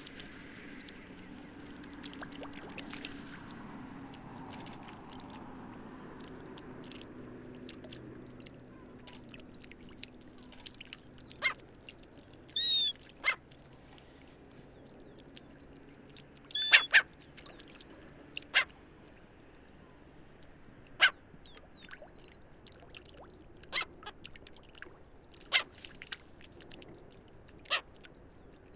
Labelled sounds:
Dolphin Gull (Leucophaeus scoresbii)
- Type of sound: call